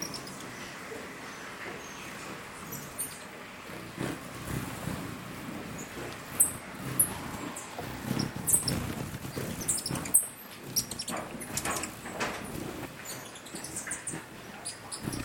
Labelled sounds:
Buff-tailed Coronet (Boissonneaua flavescens)
- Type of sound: call
- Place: Azulita area Merida, Venezuela
- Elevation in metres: 2500
- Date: 2004-04-24 00:00